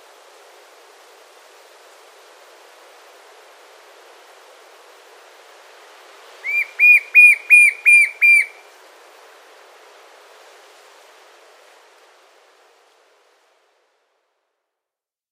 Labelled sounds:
White-shouldered Fire-eye (Pyriglena leucoptera)
- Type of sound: song